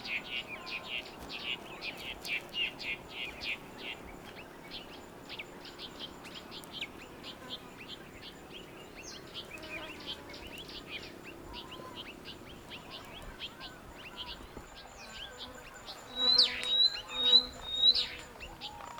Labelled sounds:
Western Black-headed Batis (Batis erlangeri)